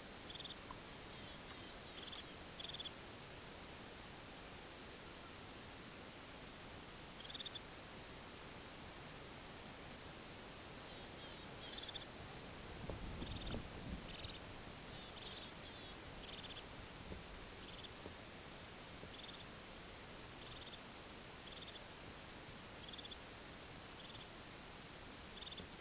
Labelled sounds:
Willow Tit (Poecile montanus)
- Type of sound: call